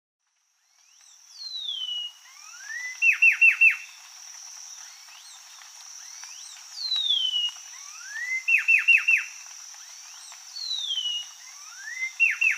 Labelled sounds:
Coraya Wren (Pheugopedius coraya)
- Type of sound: song
- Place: Montagne des chevaux - Roura, French Guiana
- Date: 2010-05-13 06:30
- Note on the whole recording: Same bird and same recording as XC54738 and XC54739